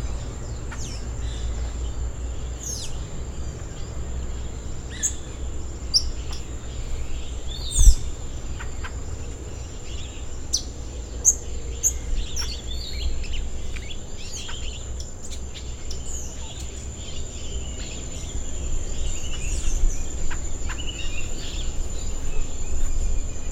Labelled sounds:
Scaly-breasted Hummingbird (Phaeochroa cuvierii)
- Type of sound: song